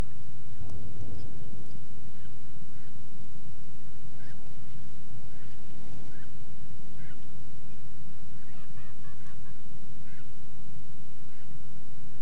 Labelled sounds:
Common Snipe (Gallinago gallinago)
- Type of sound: nocturnal flight call, squeaky calls
- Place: Tacumshane, Wexford, County Wexford, Ireland
- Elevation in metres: 0
- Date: 2022-04-01 21:00